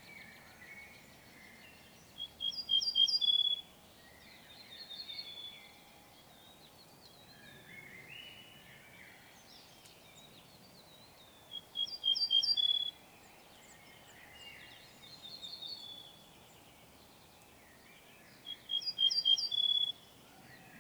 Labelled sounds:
Ortolan Bunting (Emberiza hortulana)
- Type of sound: song